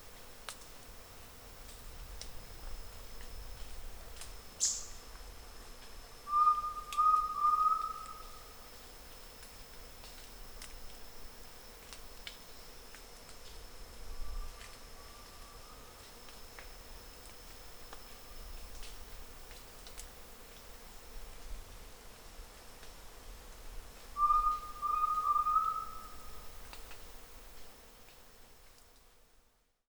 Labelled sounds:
Undulated Tinamou (Crypturellus undulatus)
- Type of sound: song